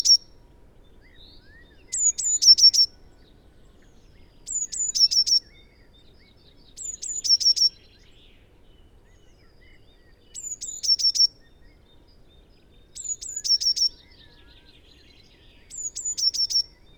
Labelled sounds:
Eurasian Blue Tit (Cyanistes caeruleus)
- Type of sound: song
- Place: Ryedale District (near Helperthorpe), North Yorkshire, England, United Kingdom
- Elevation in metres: 80
- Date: 2015-05-03 05:21